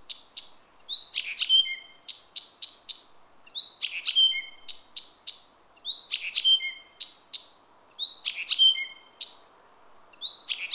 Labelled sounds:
Blyth's Reed Warbler (Acrocephalus dumetorum)